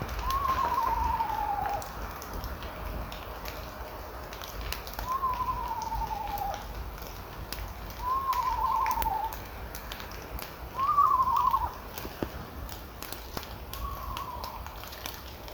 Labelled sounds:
Eastern Screech Owl (Megascops asio)
- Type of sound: song
- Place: Lehigh Township (near Walnutport), Northampton County, Pennsylvania, United States
- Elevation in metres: 190
- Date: 2020-01-14 19:52
- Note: Responded within about 20 seconds to playback. Bird was within a few dozen yards, mid-story in open forest